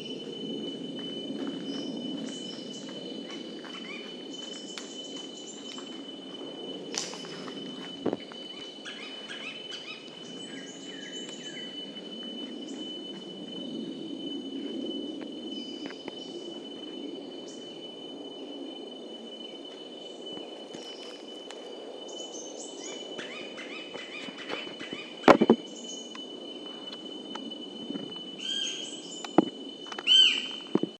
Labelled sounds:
Banded Woodpecker (Chrysophlegma miniaceum)